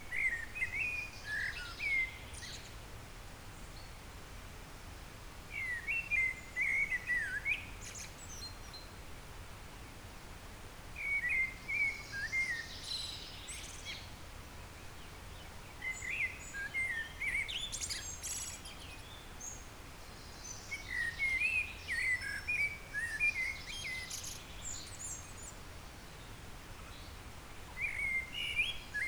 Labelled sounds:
Common Blackbird (Turdus merula)
- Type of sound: song